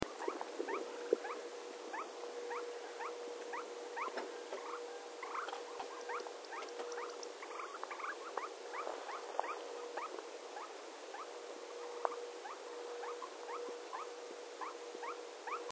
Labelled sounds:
Rufous-bellied Seedsnipe (Attagis gayi)
- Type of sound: call
- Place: Yauli, Junín, Peru
- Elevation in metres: 4800
- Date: 2013-10-07 15:14
- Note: Two birds walking and talking softly. Highpass 400Hz, volume up, intervals shorter